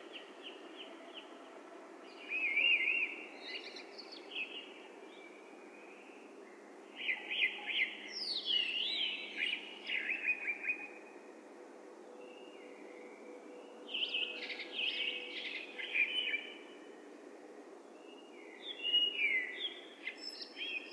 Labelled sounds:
Chinese Blackbird (Turdus mandarinus)
- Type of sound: dawn song